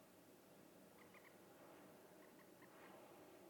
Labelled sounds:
Common Moorhen (Gallinula chloropus)
- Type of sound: nocturnal flight call
- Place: Pó, Bombarral, Leiria, Portugal
- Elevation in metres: 40
- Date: 2020-08-25 05:00